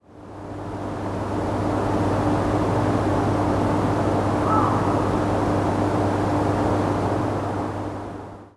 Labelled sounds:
Eurasian Bittern (Botaurus stellaris)
- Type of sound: flight call, nocturnal flight call
- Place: Tartu, Tartu City, Tartu maakond, Estonia
- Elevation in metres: 70
- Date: 2019-09-18 01:00